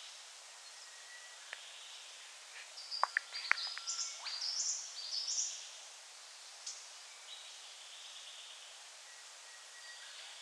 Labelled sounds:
Paradise Riflebird (Ptiloris paradiseus)
- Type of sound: call